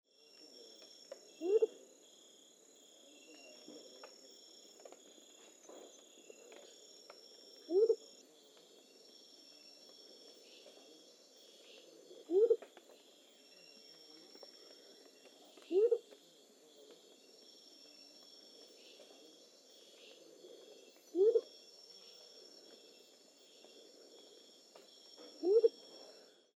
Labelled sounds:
Amazonian Motmot (Momotus momota)
- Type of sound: song
- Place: Peru ARCC, Madre de Dios, Peru
- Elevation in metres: 240
- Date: 2013-02-28 05:15